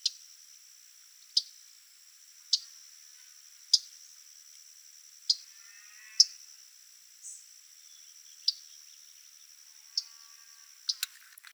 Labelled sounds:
MacGillivray's Warbler (Geothlypis tolmiei)
- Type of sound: call